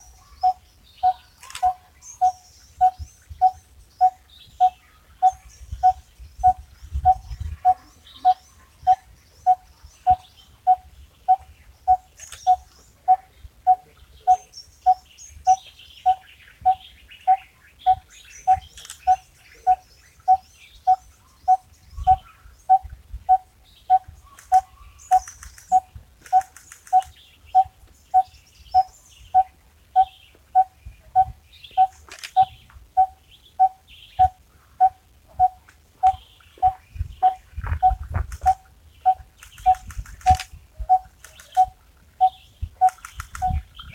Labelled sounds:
Coppersmith Barbet (Psilopogon haemacephalus)
- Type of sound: song
- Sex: male
- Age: adult
- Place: Nallambakkam, Kanchipuram, Tamil Nadu, India
- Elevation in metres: 50
- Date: 2021-01-24 10:00